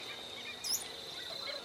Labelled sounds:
Planalto Hermit (Phaethornis pretrei)
- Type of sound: flight call, song
- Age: adult
- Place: Caturaí-Goiás Rio dos peixes, Brazil
- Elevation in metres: 700
- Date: 2023-05-07 7:31
- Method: in the hand